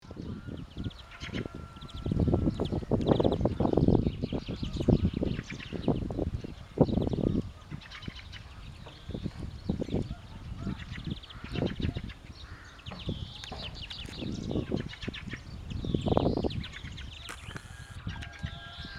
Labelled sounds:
Fieldfare (Turdus pilaris)
- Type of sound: call
- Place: Toky, Pidvolochys'kyi district, Ternopil's'ka oblast, Ukraine
- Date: 2017-03-21 12:23